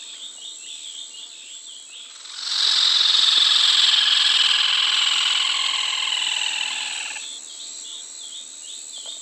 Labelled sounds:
White-throated Crake (Laterallus albigularis)
- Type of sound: duet, song
- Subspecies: albigularis
- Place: Humedal de Yalare, south of San Lorenzo, Esmeraldas, Ecuador
- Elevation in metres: 30
- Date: 2001-04-08 00:00